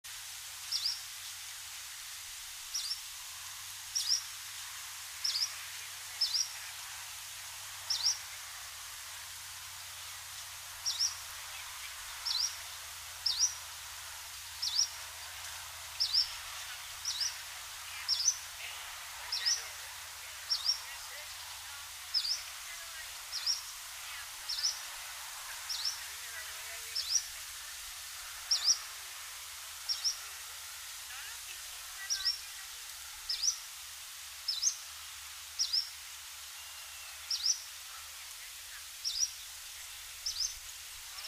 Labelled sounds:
Hume's Leaf Warbler (Phylloscopus humei)
- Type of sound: call
- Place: costaballena, rota, cádiz, andalucía, Spain
- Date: 2016-12-11
- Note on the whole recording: Hasta hoy ésta es la primera cita homologada de la especie en Andalucía y la quinta en España. Se ha decidido que el ave es p.Humei y no su especie hermana P.Inornatus por las emisiones sonoras, por caractarísticas físicas que se le han observado (hay pocas fotografías aceptables del ejemplar porque su comportamiento dificulta seriamente plasmarlo en imágenes), y por las fechas de aparición, ya que P.Inornatus se observa principalmente en el paso migratorio postnupcial mientras que P.Humei se deja ver en pleno invierno. El pájaro llevaba ya asentado en la zona varios días, mínimo desde el día 8 de diciembre cuando Francisco Chiclana pudo asegurar que el ejemplar era P.Humei. El hábitat escogido por el animal es una gran zona ajardinada perteneciente a una urbanización costera donde se mezcla arbolado natural y exótico. Hay eucaliptos, álamos blancos, álamos negros, acacias, y algunas otras especies. También hay una laguna con algunos tarays y otra vegetación natural que eel pájaro frecuenta. Normalmente se muestra tímido y miedoso no permitiendo aproximaciones. La mayor parte del tiempo permanece en las partes altas de los árboles refugiándose en la espesura del interior de la copa. Se desplaza mucho dando largos vuelos y no pasando de una planta a la más cercana. También se le puede ver en los tarays de la laguna, aunque menos frecuentemente. Cabe la posibilidad de que sean los propios observadores de aves quienes provocan este comportamiento esquivo al intentar acercarse a este ejemplar que al parecer tiene una distancia de seguridad muy alta. Se muestra agresivo con los mosquiteros comunes, P.collybita, con los que comparte hábitat, no dudando en expulsarlos del lugar donde se alimenta